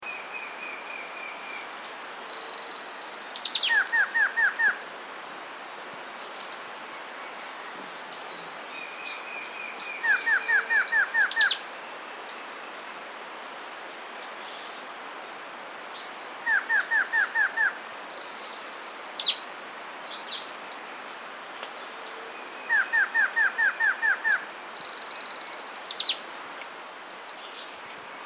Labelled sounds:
Southern Bristle Tyrant (Pogonotriccus eximius)
- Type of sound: song
- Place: Condomínio Pasárgada, Nova Lima, Minas Gerais, Brazil
- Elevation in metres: 1000
- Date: 2012-09-08 06:06